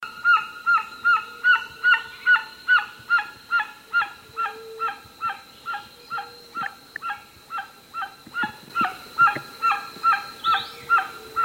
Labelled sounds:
White-winged Guan (Penelope albipennis)
- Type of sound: call
- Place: Quebrada Frejolillo - Piura, Peru
- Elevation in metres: 500
- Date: 2015-07-06 07:30